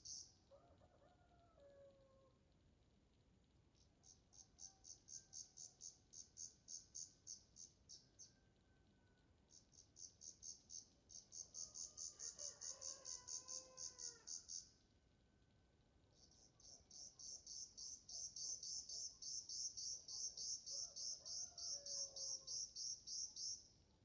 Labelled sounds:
Cyprus Wheatear (Oenanthe cypriaca)
- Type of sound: song